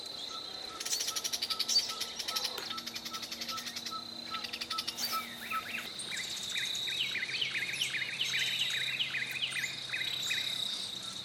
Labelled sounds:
Buff-breasted Wren (Cantorchilus leucotis)
- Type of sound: alarm call, song
- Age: adult
- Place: Caturaí-Goiás Rio dos peixes, Brazil
- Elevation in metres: 700
- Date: 2023-05-07 7:31
- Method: in the hand